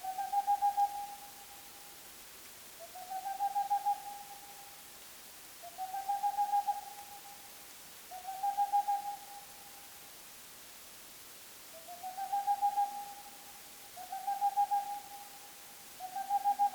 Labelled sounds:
Boreal Owl (Aegolius funereus)